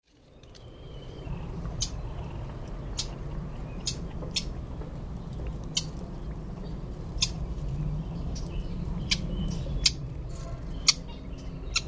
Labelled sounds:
Sedge Warbler (Acrocephalus schoenobaenus)
- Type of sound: call
- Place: Iseo, Provincia di Brescia, Lombardia, Italy
- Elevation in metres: 190
- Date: 2017-04-07 09:50